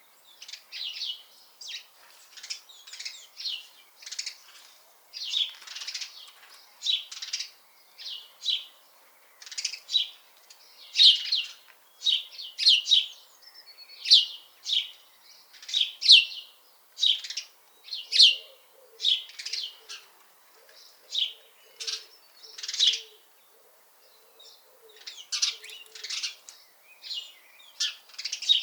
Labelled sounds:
House Sparrow (Passer domesticus)
- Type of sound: song